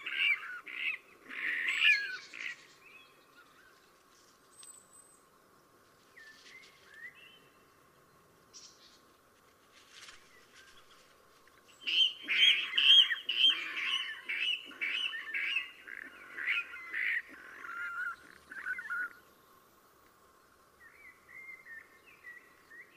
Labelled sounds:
Water Rail (Rallus aquaticus)
- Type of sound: call